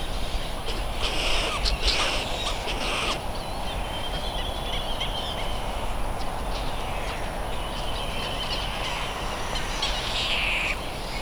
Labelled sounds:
Bonin Petrel (Pterodroma hypoleuca)